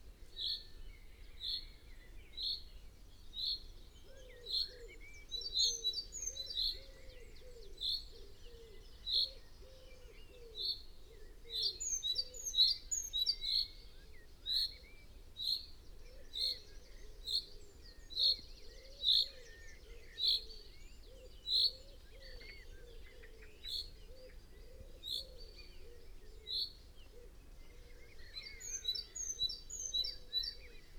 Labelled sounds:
Common Chaffinch (Fringilla coelebs)
- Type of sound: call